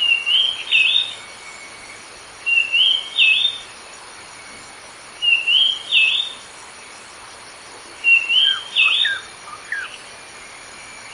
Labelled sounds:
White-chested Babbler (Pellorneum rostratum)